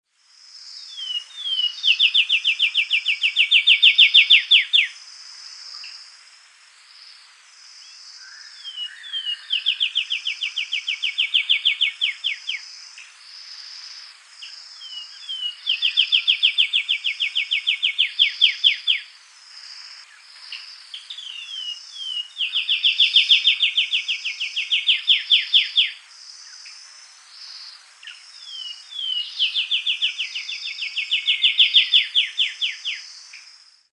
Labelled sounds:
Riverbank Warbler (Myiothlypis rivularis)
- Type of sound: song
- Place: Mbaracayu, Aguara nu, Canindeyu, Paraguay
- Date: 1999-12-12